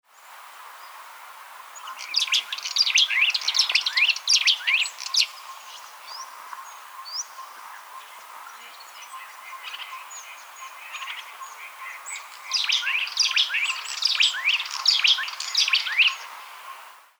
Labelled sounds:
Chubb's Cisticola (Cisticola chubbi)
- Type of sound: call, duet, song
- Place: Mgahinga National Park, Kisoro, Uganda
- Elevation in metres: 2400
- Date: 2015-02-24 08:16